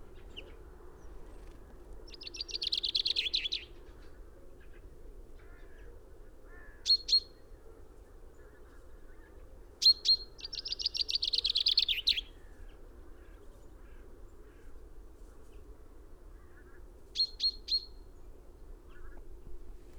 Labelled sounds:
Common Chaffinch (Fringilla coelebs)
- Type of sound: call, song
- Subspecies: coelebs
- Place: Ryedale District (near Helperthorpe), North Yorkshire, England, United Kingdom
- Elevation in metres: 80
- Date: 2023-02-06 07:15